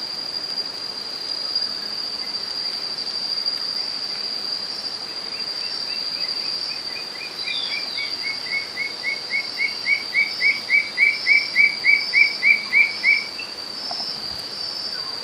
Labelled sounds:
Rusty-breasted Nunlet (Nonnula rubecula)
- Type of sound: song